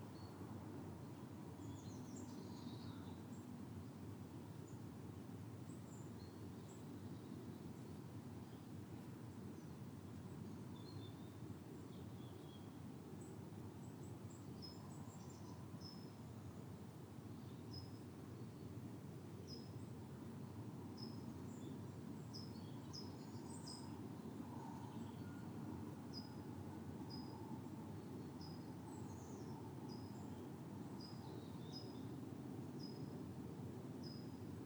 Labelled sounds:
Eurasian Blue Tit (Cyanistes caeruleus)
- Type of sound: call